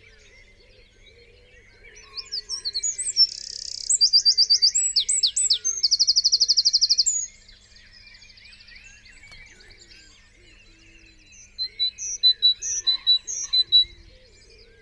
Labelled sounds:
Eurasian Wren (Troglodytes troglodytes)
- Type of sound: song